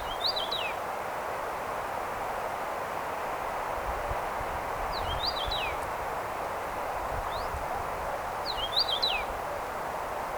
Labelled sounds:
Common Rosefinch (Carpodacus erythrinus)
- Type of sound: song